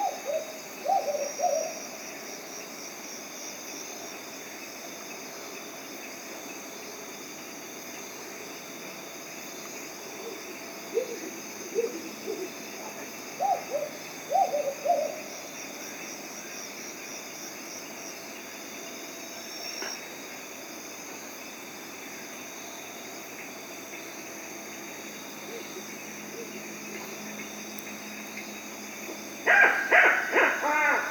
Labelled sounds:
African Wood Owl (Strix woodfordii)